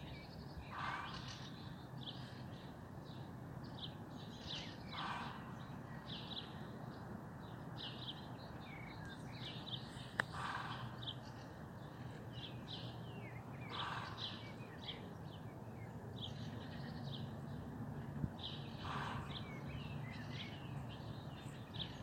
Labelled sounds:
Great Spotted Woodpecker (Dendrocopos major)
- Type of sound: drumming